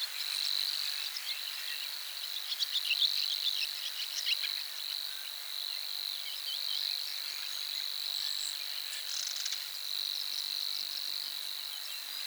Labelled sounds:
Savi's Warbler (Locustella luscinioides)
- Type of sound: song